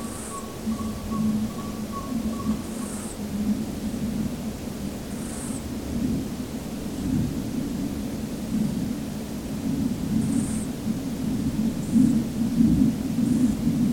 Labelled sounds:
Northern Saw-whet Owl (Aegolius acadicus)